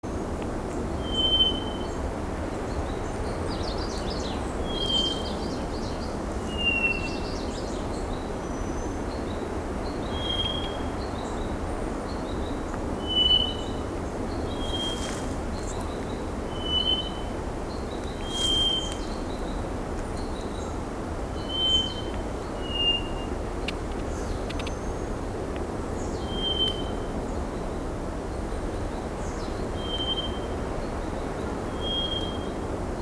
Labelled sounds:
White's Thrush (Zoothera aurea)
- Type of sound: song
- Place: Khasansky District, Primorsky Krai, Russian Federation
- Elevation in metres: 60
- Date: 2016-04-13 08:30